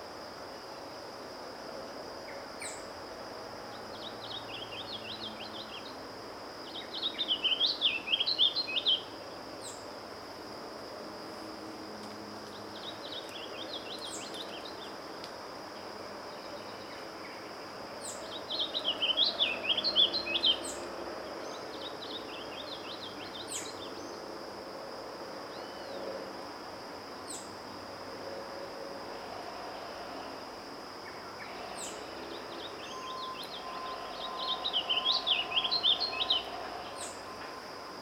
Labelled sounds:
Masked Yellowthroat (Geothlypis aequinoctialis)
- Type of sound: song